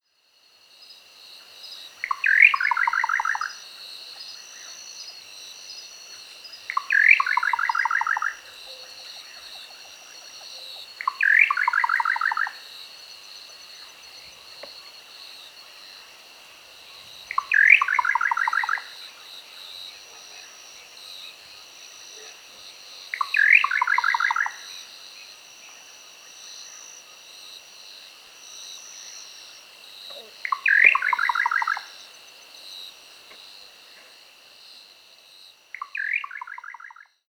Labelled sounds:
Little Nightjar (Setopagis parvula)
- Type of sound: song
- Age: adult
- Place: Candelaria, Misiones, Candelaria, Misiones, Argentina
- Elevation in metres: 150
- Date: 2020-10-31 11:00
- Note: Vocalizando posado en un poste de alambrado rural, cercano un mogote de selva